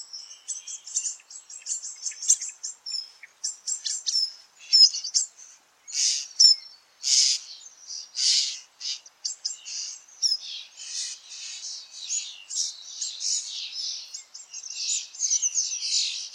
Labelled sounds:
Spotless Starling (Sturnus unicolor)